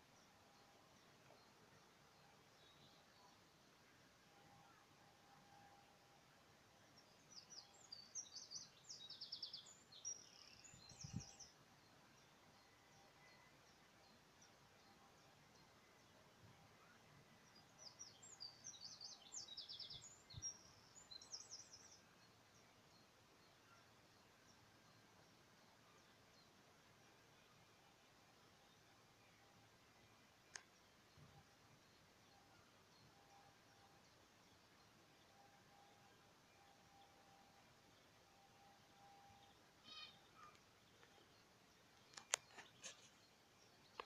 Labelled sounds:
Eurasian Wren (Troglodytes troglodytes)
- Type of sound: Female of strong song